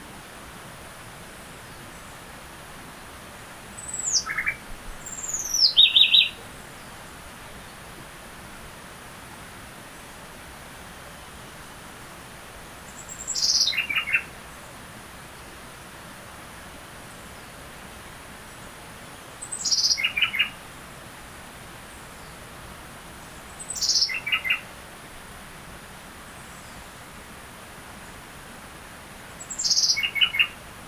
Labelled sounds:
Bay Wren (Cantorchilus nigricapillus)